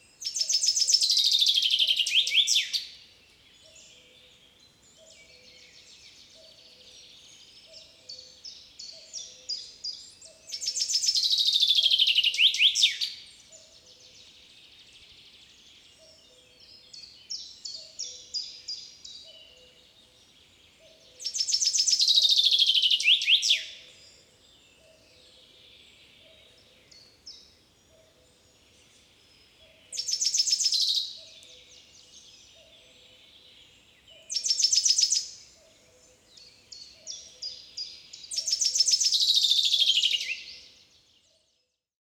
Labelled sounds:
Common Chaffinch (Fringilla coelebs)
- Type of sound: song